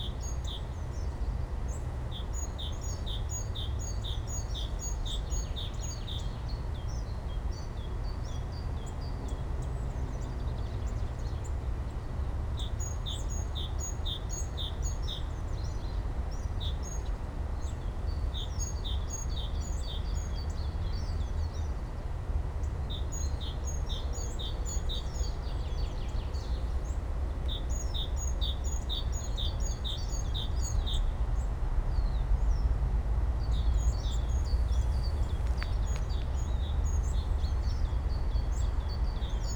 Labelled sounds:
Great Tit (Parus major)
- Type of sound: song